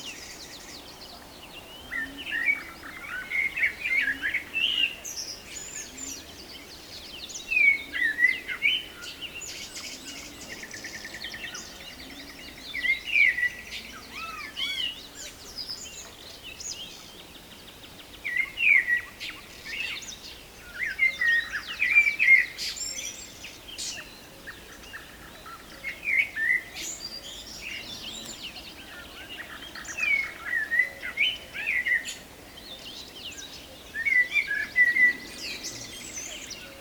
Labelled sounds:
Common Blackbird (Turdus merula)
- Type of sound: song